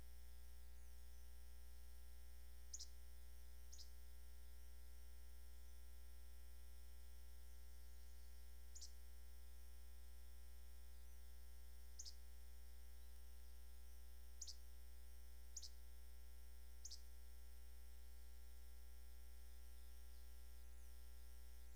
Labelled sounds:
Least Flycatcher (Empidonax minimus)
- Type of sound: song